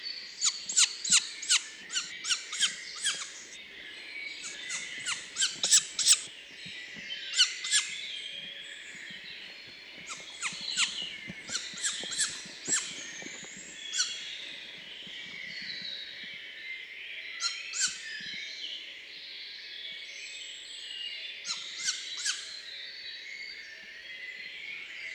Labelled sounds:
Tawny Owl (Strix aluco)
- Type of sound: begging call
- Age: juvenile
- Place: Saint-Forget, Yvelines, Île-de-France, France
- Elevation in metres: 100
- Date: 2018-06-10 06:00